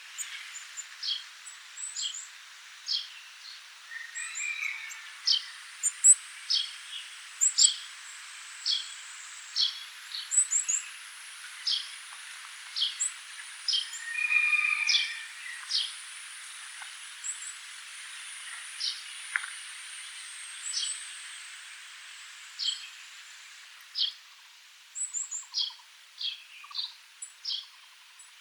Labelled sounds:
Chestnut-bellied Tit (Sittiparus castaneoventris)
- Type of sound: call
- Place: Guguan, Taichung City, Taiwan
- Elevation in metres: 800
- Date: 2004-05-13 07:00
- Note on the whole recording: Hotel grounds, scattered pines, broadleaf shrub surrounding. Normalised, 8dB NR, 24dB HP 700Hz